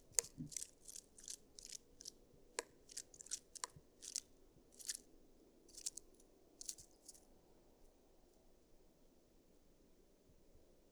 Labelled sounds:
Eurasian Three-toed Woodpecker (Picoides tridactylus)
- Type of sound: drumming